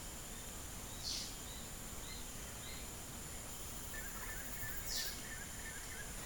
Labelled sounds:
Green-and-rufous Kingfisher (Chloroceryle inda)
- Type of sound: call
- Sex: female
- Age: adult
- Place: Estreito, Maranhão Fazenda Monte pio, Brazil
- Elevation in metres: 240
- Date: 2023-07-08 15:37
- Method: in the hand